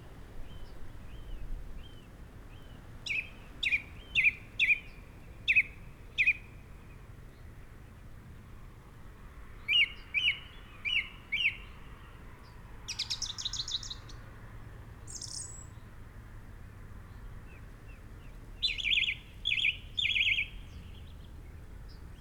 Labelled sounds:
Song Thrush (Turdus philomelos)
- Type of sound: song